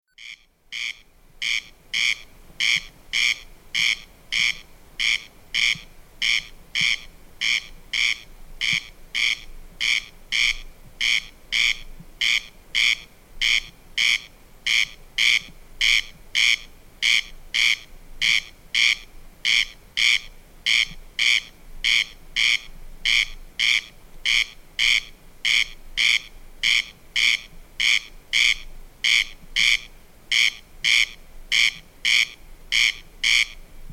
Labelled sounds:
Corn Crake (Crex crex)
- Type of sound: song
- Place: Eksjö, Jönköping County, Sweden
- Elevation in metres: 200
- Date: 2009-06-05 00:00